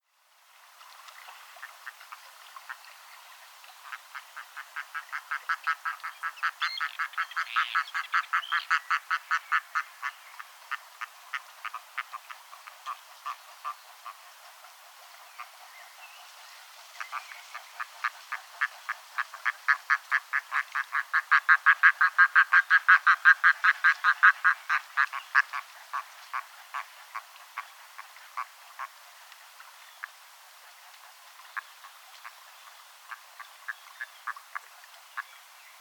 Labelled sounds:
Red-throated Loon (Gavia stellata)
- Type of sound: flight call
- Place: Hällögern; Västerbotten, Sweden
- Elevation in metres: 0
- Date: 2020-07-17 22:30
- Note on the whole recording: At least two birds overhead